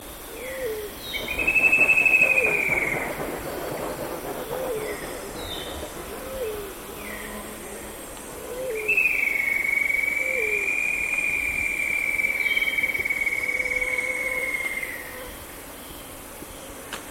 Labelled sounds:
Yellow-billed Kingfisher (Syma torotoro)
- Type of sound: song
- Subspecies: torotoro
- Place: Tangguh, West Papua, Indonesia
- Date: 2002-03-23 14:55